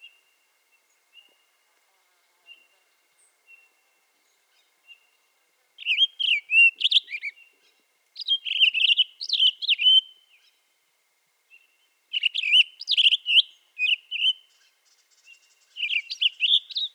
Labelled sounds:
Townsend's Solitaire (Myadestes townsendi)